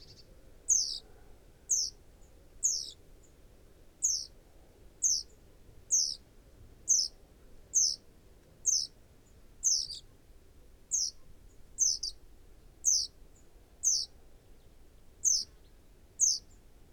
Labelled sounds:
Great Tit (Parus major)
- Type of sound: call